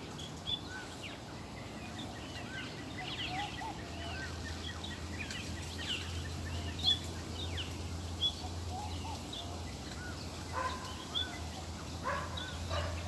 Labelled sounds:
Chestnut-breasted Mannikin (Lonchura castaneothorax)
- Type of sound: song